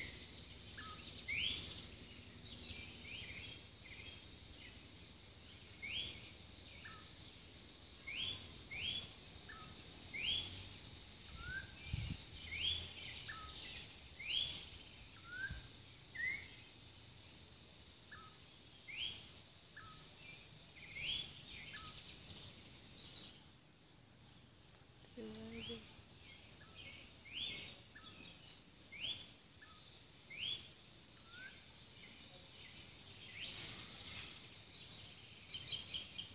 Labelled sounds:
Orange-backed Troupial (Icterus croconotus)
- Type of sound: song